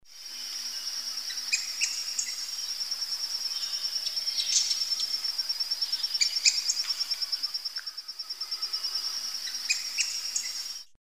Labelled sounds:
Rufous-winged Tyrannulet (Mecocerculus calopterus)
- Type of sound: calls
- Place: El Oro: upper Buenaventura reserve, Ecuador
- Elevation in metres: 950
- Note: Moore et al. 2013: Bird Sounds of Ecuador DVD. Edited and looped once